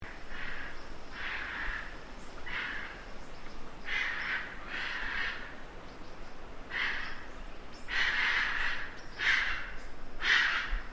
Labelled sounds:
Hyacinth Macaw (Anodorhynchus hyacinthinus)
- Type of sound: call
- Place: Pantanal Wildlife Center, MT, Brazil
- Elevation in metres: 110
- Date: 2011-08-31 08:07
- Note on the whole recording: Threesome of birds (family unit?) flying into a tree above my position. Habitat is tropical deciduous forest